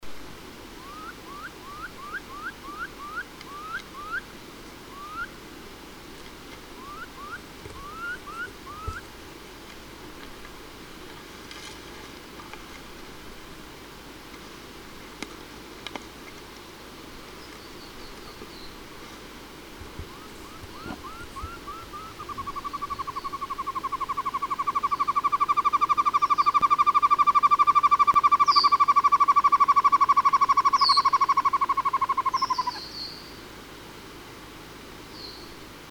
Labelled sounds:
Asian Barred Owlet (Glaucidium cuculoides)
- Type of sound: song
- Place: Mandal, Chamoli, Uttarakhand, India
- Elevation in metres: 1500
- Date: 2015-02-02 05:30